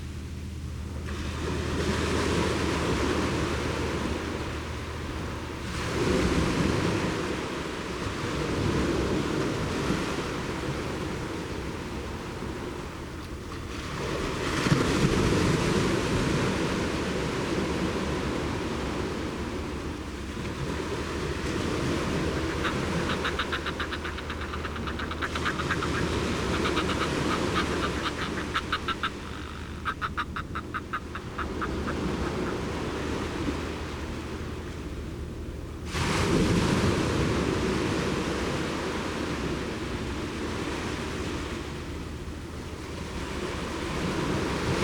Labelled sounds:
Northern Fulmar (Fulmarus glacialis)
- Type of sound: call